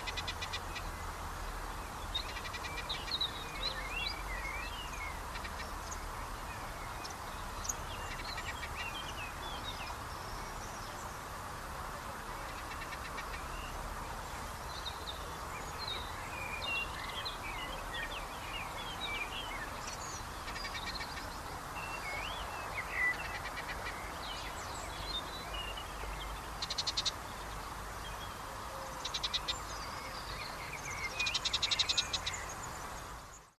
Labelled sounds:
Melodious Warbler (Hippolais polyglotta)
- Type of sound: alarm call